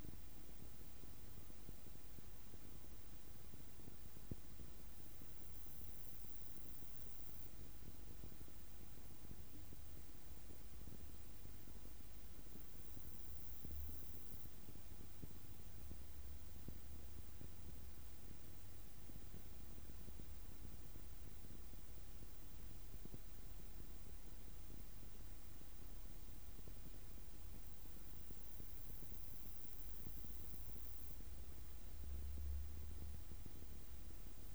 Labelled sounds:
Whitish Meadow Katydid (Conocephalus albescens)
- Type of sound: calling song
- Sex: male
- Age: adult
- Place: New South Wales, Sydney, Australia
- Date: 1983-01-17
- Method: studio recording
- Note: Filename: coal8211_125.wav; light: position-detection lamp?; recorder: Racal; microphone: B&K 1/2 (oder 1/4?); tape no.: R82-5; Tier in Drosophila-Glas singend